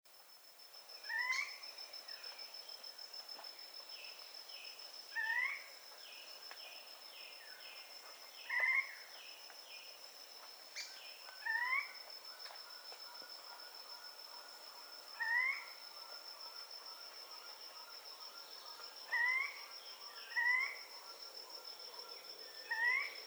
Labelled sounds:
Ruddy Foliage-gleaner (Clibanornis rubiginosus)
- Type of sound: song
- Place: 2.7km E Alto Tambo, Esmeraldas, Ecuador
- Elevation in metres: 890
- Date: 1997-07-28 06:10
- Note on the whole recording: Seen (after playback) perched <1m up on thick stems in disturbed submontane humid forest. First cut natural, the subsequent were after playback